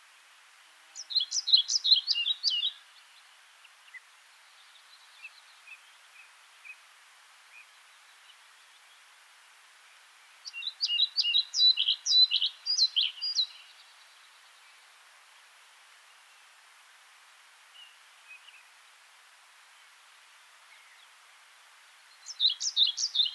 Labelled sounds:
European Pied Flycatcher (Ficedula hypoleuca)
- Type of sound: call